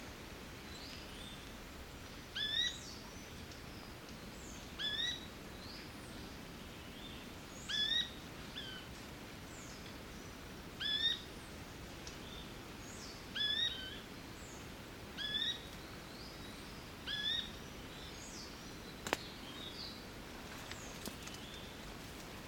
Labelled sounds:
Rufous Spinetail (Synallaxis unirufa)
- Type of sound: call
- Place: San Antonio Del Tequendama, Cundinamarca, Colombia
- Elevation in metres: 2500
- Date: 2019-08-25 05:50